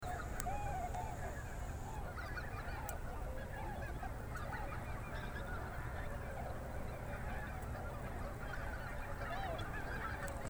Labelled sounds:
Tundra Swan (Cygnus columbianus)
- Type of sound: call
- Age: adult
- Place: Raymond (near Harwood), Cass County, North Dakota, United States
- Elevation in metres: 280
- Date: 2019-04-06 14:00
- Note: A mixed flock of tundra swans and greater white-fronted geese calling